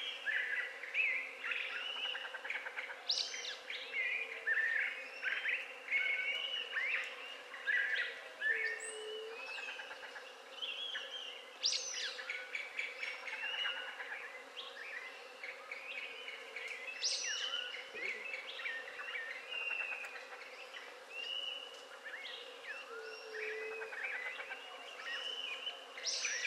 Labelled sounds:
Rufous-backed Thrush (Turdus rufopalliatus)